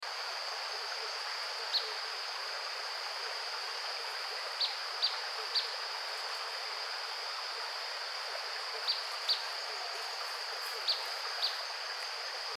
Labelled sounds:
Blackish Pewee (Contopus nigrescens)
- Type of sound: call
- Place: Within hour walk, down Plataforma, San Martin, Peru
- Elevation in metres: 1500
- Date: 2013-09-20 16:33
- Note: Brilliant! Very interesting species, one of (up to) three pairs along road under Plataforma, between hour down and village itself. Hour walk under Plataforma. High-pass <300 Hz, volume up